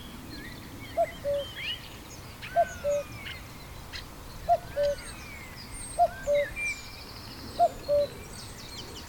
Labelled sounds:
Common Cuckoo (Cuculus canorus)
- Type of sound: song
- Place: Kalmthout, Antwerpen, Vlaanderen, Belgium
- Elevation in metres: 10
- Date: 2018-04-14 00:00